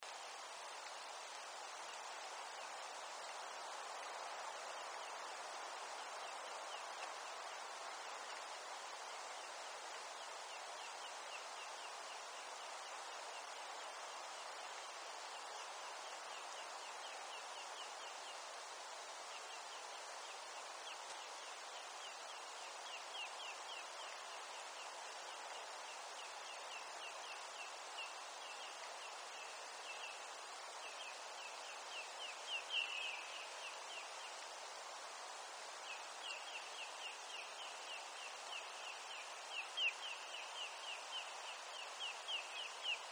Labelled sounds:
Lesser Yellowlegs (Tringa flavipes)
- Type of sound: call, flight call
- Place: Lower McKinley River, Denali National Park, Alaska, United States
- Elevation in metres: 223
- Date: 2013-06-10 14:31